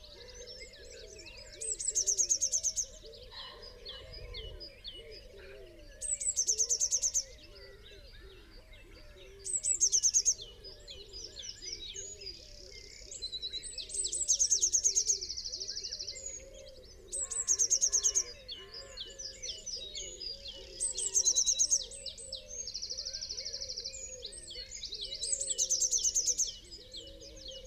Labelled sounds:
Eurasian Wren (Troglodytes troglodytes)
- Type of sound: song